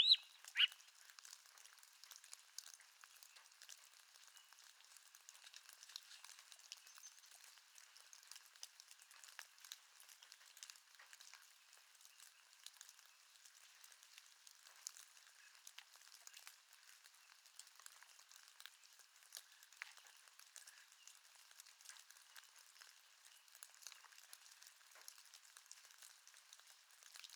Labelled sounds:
Curve-billed Thrasher (Toxostoma curvirostre)
- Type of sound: song